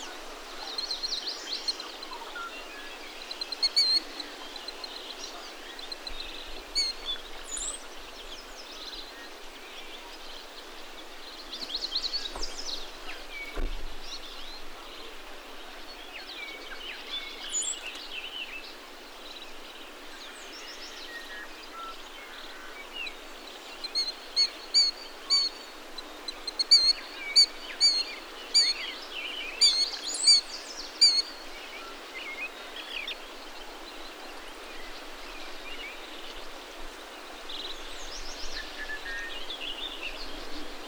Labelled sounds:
Killdeer (Charadrius vociferus)
- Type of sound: call